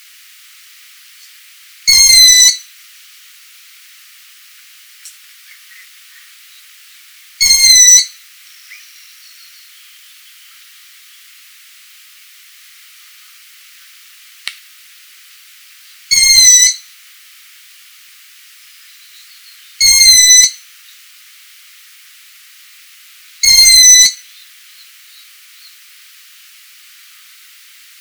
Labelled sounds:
Long-eared Owl (Asio otus)
- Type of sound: begging call